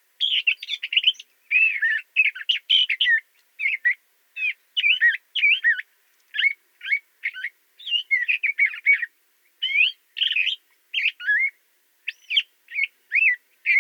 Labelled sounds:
LeConte's Thrasher (Toxostoma lecontei)
- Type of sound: song